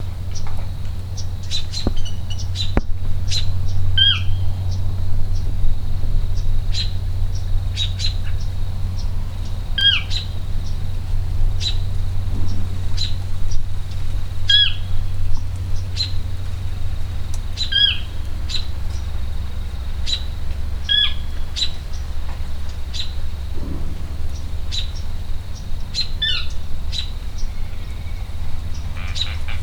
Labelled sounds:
Sora (Porzana carolina)
- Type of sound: call
- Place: Hunters' Access to Merritt Island, Florida, United States
- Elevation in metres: 0
- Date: 2023-01-11 10:00
- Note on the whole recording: Unmodified recording of unseen bird on other side of dense shrub made from car window. Lagoons on both sides of the road. Many waterbirds and migratory American Robins present in area and the loud long (nearly one second) wails may have come from a Great Egret or Great Blue Heron. Whinny of Sora follows a series of Keek calls. Anhinga's staticky call can be heard before the loud wails. It is likely an unseen predator was alarming the Sora. Alligators present in the water. Sunny, temperature in 60's